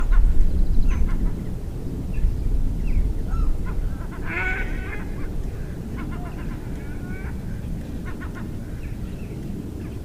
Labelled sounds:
European Herring Gull (Larus argentatus)
- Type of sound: call
- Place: 's-Gravenzande, Westland, Zuid-Holland, Netherlands
- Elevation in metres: 0
- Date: 2021-06-12 08:06